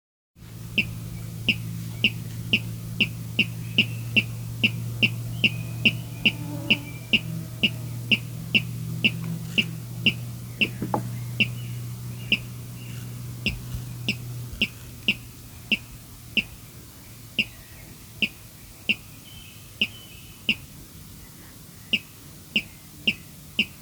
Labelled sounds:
Water Rail (Rallus aquaticus)
- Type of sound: song
- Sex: male
- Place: Suuri-Lökkii, Kopuri, Savonlinna, Etelä-Savo, Finland
- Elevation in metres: 20
- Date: 2022-06-22 22:23